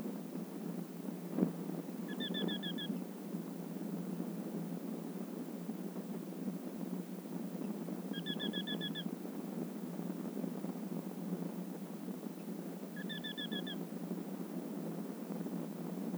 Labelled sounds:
Paramo Tapaculo (Scytalopus opacus)
- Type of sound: call
- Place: Cerro Páramo de Miraflores, Colombia
- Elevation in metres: 3400
- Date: 2024-02-26 09:00